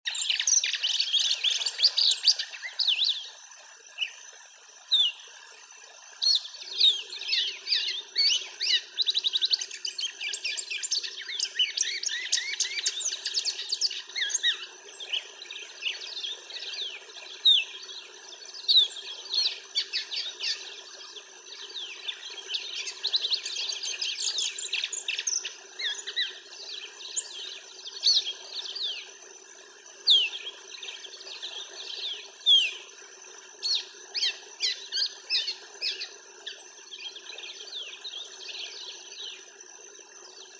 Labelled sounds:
Plumbeous Seedeater (Sporophila plumbea)
- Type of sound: call, song
- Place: praia do Buriti, Palmas, Tocantins, Brazil
- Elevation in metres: 240
- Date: 2014-06-01 08:30